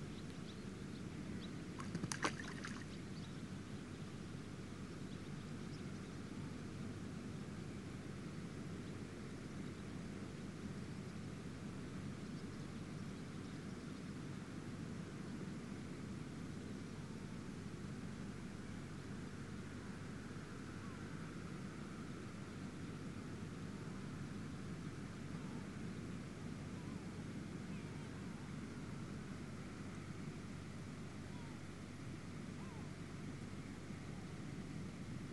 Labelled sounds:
Barn Swallow (Hirundo rustica)
- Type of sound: call